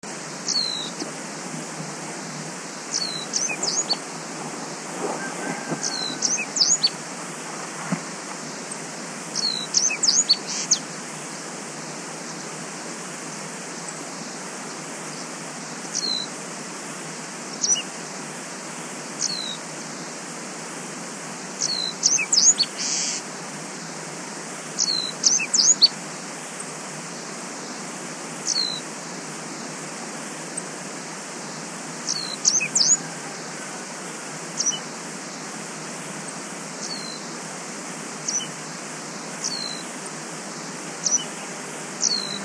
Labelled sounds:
Hellmayr's Pipit (Anthus hellmayri)
- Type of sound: song
- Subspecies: hellmayri
- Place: Cochabamba: between Cerro Pucar Pata and Cerro Khora Pampa, Ayopaya range, Bolivia
- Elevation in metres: 3500
- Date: 1997-10-22
- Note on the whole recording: Mostly from the ground. At the very end it sings during a nuptial flight. I thought it was bogotensis at the time. I noted the bird had very few streaks below, only as a narrow band across the breast. On rather humid puna grassland. Ref: NK CLXVIIA 453-504